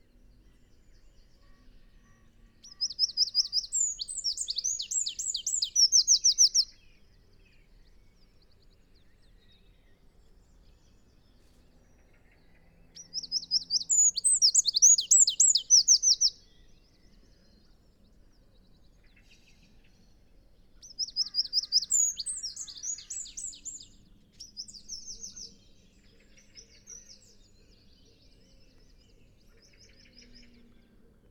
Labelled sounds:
Eurasian Wren (Troglodytes troglodytes)
- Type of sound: song
- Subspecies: troglodytes
- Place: Ryedale District (near Helperthorpe), North Yorkshire, England, United Kingdom
- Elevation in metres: 80
- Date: 2019-02-22 07:32